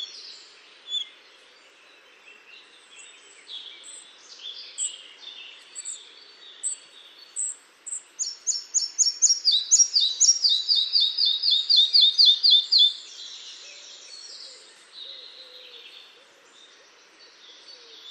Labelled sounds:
Red-breasted Flycatcher (Ficedula parva)